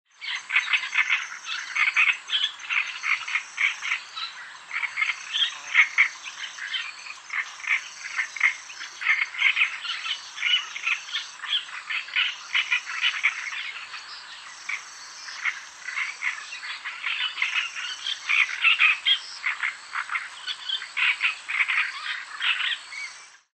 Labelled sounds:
Great Reed Warbler (Acrocephalus arundinaceus)